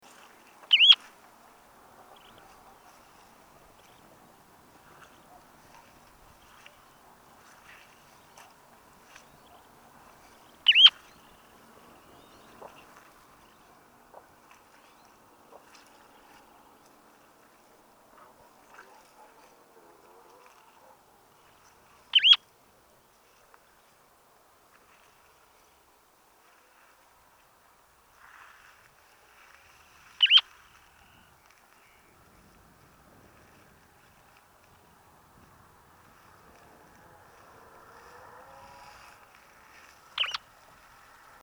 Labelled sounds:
Semipalmated Plover (Charadrius semipalmatus)
- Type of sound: call
- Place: Point Barrow (base of) North Slope, Alaska, United States
- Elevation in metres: 0
- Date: 2015-06-14 19:47